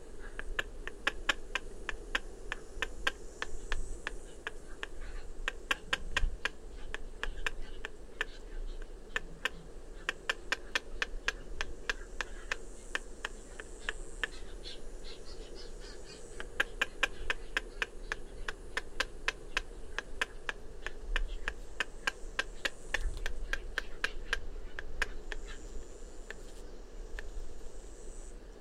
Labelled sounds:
Brown Booby (Sula leucogaster)